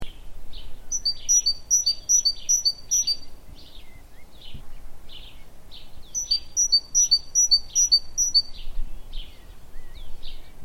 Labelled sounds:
Great Tit (Parus major)
- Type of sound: song
- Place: Göttingen ( Bovenden), Niedersachsen, Germany
- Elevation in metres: 180
- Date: 2018-05-17 08:30
- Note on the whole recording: One indvidual heard in the edge of a woodland within Bovenden town. Recording distance was 5 meters